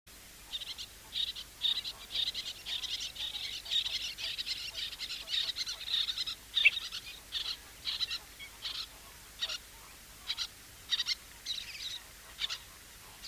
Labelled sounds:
Little Tern (Sternula albifrons)
- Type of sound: flight call
- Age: juvenile
- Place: salinas de bonanza, sanlúcar de barrameda, cádiz, andalucía, Spain
- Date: 2016-08-07